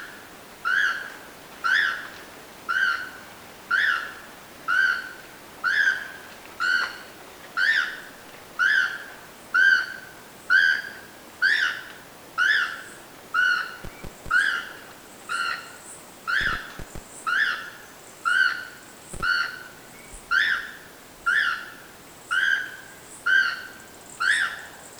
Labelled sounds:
Choco Toucan (Ramphastos brevis)
- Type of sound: song